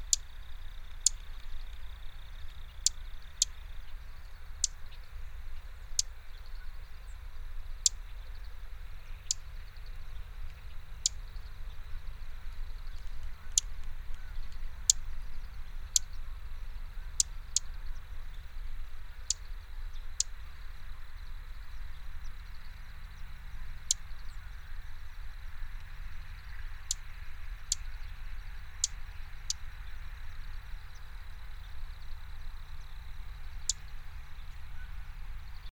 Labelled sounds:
LeConte's Sparrow (Ammospiza leconteii)
- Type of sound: alarm call